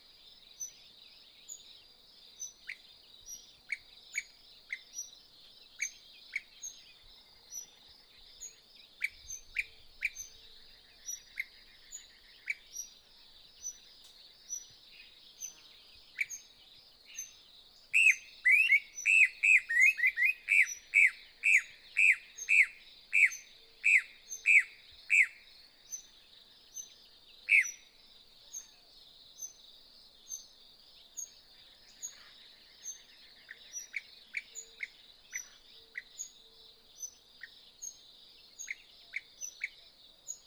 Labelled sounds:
Brown-crested Flycatcher (Myiarchus tyrannulus)